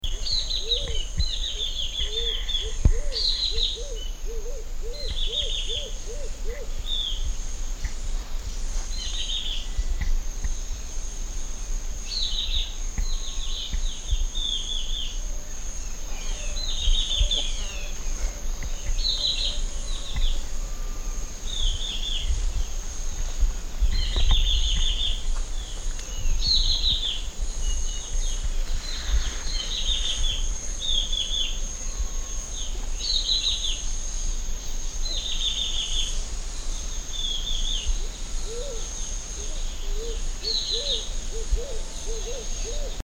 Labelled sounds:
Dusky White-eye (Zosterops finschii)
- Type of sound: call
- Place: Ngarmeduu Bay Conservation Area, Koror, Palau
- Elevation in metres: 10